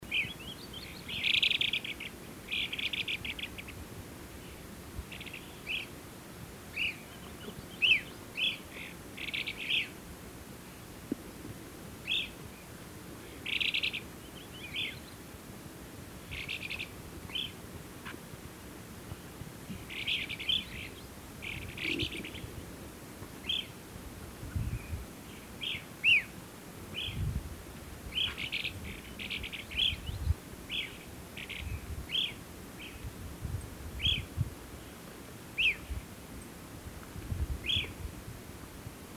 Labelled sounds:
White-crested Elaenia (Elaenia albiceps)
- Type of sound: call, excited burred calls
- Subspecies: griseigularis
- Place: Loja: 2 km E Cariamanga, Ecuador
- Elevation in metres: 2300
- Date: 1991-04-10 07:00